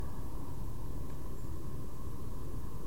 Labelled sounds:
European Robin (Erithacus rubecula)
- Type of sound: flight call, nocturnal flight call
- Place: Great Britain (near Hunmanby), North Yorkshire, England, United Kingdom
- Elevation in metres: 60
- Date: 2019-12-01 06:19